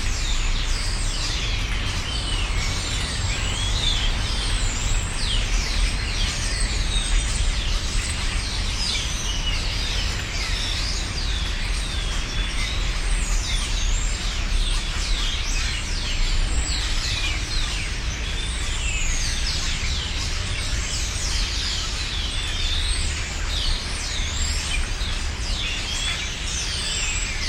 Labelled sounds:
Spotless Starling (Sturnus unicolor)